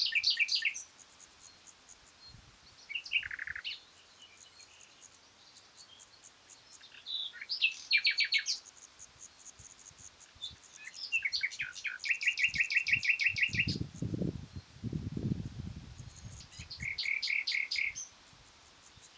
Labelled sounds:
Common Nightingale (Luscinia megarhynchos)
- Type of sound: song